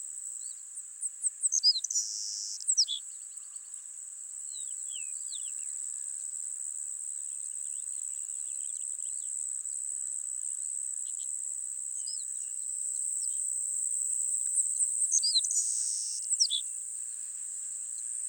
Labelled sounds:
Savannah Sparrow (Passerculus sandwichensis)
- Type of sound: song
- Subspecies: brunnescens
- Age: adult
- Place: Parque Estatal Sierra Morelos, Toluca de Lerdo, Toluca, Estado de México, Mexico
- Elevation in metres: 2700
- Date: 2021-08-19 10:00